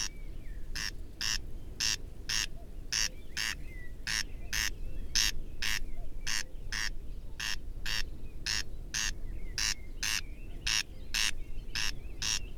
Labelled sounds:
Corn Crake (Crex crex)
- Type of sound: song